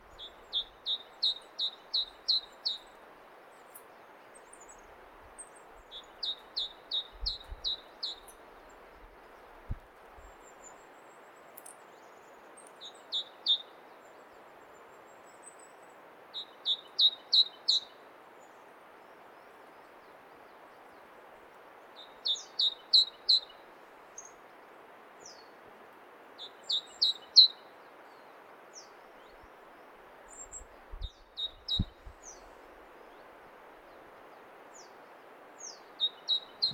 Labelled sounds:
Great Tit (Parus major)
- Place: Sierra de Béjar (near Candelario), Salamanca, Castilla y León, Spain
- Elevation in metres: 1300
- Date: 2022-01-03 11:00